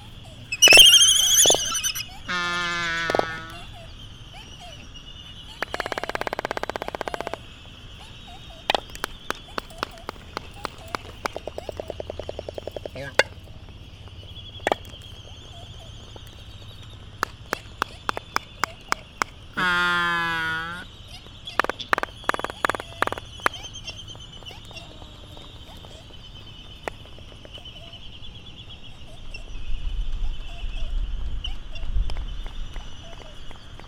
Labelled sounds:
Laysan Albatross (Phoebastria immutabilis)